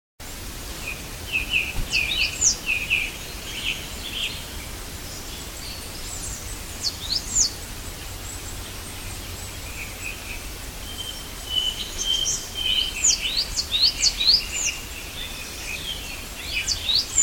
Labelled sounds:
Coal Tit (Periparus ater)
- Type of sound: song
- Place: Borovata gora, Strelcha, Pazardzhik Province, Bulgaria
- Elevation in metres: 480
- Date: 2015-03-02 16:11